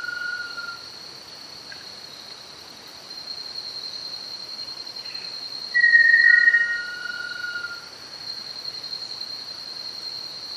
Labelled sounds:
Little Tinamou (Crypturellus soui)
- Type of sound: song